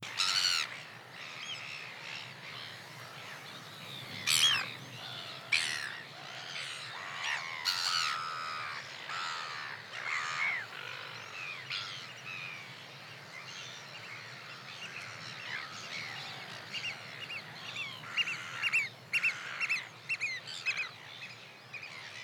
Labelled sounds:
Silver Gull (Chroicocephalus novaehollandiae)
- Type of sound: call
- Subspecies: scopulinus
- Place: Harington Point, Dunedin City, Otago, New Zealand
- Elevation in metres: 40
- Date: 2016-11-27 16:45
- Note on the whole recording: Activity over Red-billed Gull colony. Stereo recording in high wind